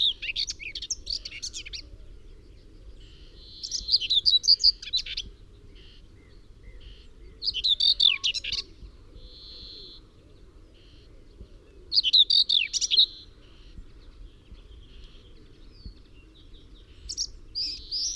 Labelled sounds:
Common Whitethroat (Curruca communis)
- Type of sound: song
- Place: Ryedale District (near Helperthorpe), North Yorkshire, England, United Kingdom
- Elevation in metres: 80
- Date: 2007-06-03